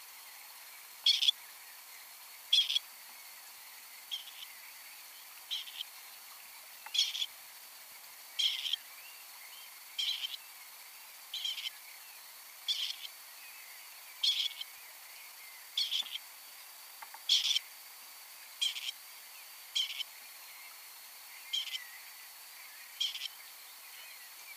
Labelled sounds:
Grey Partridge (Perdix perdix)
- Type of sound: song
- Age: adult
- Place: Kaskimaa (near Espoo), Helsinki, Uusimaa, Finland
- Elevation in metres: 10
- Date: 2021-04-04 05:30
- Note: Recorded with Audiomoth. High-pass filter applied